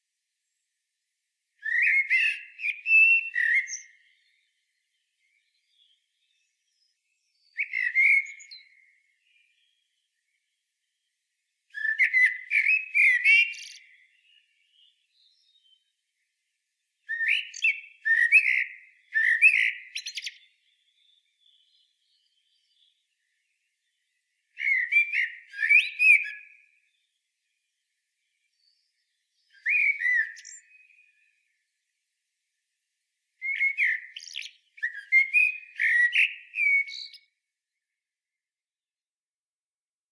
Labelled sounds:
Common Blackbird (Turdus merula)
- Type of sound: song